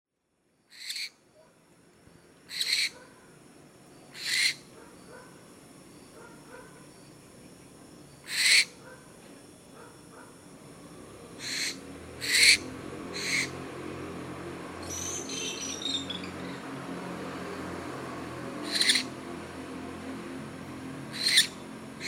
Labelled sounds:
American Barn Owl (Tyto furcata)
- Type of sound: begging call, hatchling or nestling
- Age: nestling
- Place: Hunucmá, Hunucmá, Yucatán, Mexico
- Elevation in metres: 10
- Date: 2022-08-18 23:30
- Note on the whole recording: Grabado con micrófono parabólico Ma1len-23 y zoom F4 Grabación de reclamos de petición dos pollos de Tyto furcata y respuesta de padre